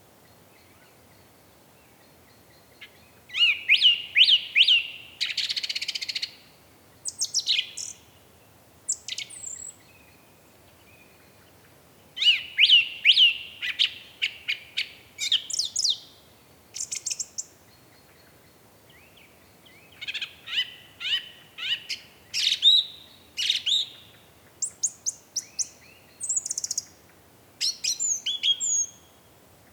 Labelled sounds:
Song Thrush (Turdus philomelos)
- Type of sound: song